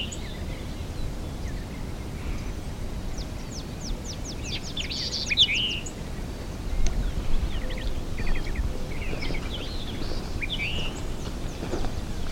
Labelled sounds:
White-eyed Vireo (Vireo griseus)
- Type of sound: song